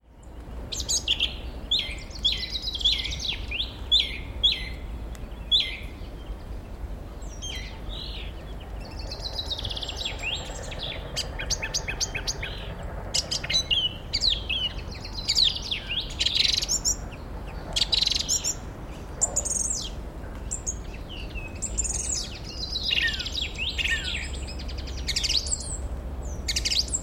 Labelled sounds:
Song Thrush (Turdus philomelos)
- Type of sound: song
- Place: Berlin, Berlin, Germany
- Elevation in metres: 70
- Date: 2009-04-10 00:00